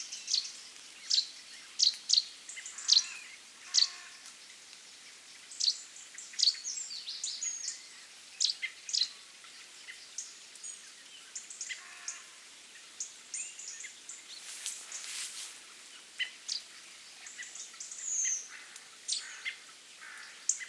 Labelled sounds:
Cetti's Warbler (Cettia cetti)
- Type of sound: aberrant, imitation, song
- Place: Armorique Natural Regional Park (near Ouessant), Finistère, Bretagne, France
- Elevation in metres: 30
- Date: 2021-11-11 08:00